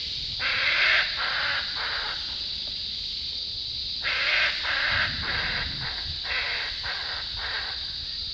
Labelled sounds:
Black Hornbill (Anthracoceros malayanus)
- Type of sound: call
- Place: Rainforest Discovery Center, Sepilok, Sabah, Borneo, Malaysia
- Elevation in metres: 20
- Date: 2022-09-12 14:22